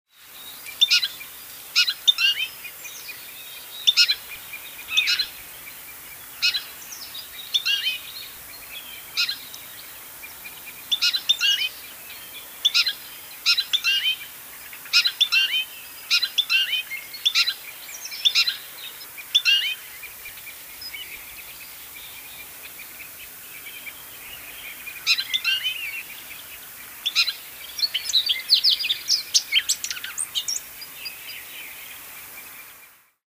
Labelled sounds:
Lawrence's Goldfinch (Spinus lawrencei)
- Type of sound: call, flight call, song
- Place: Laguna Mnts, Sunrise Highway, mile 19 pullout, San Diego County, California, United States
- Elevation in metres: 1700
- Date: 2020-03-21 09:20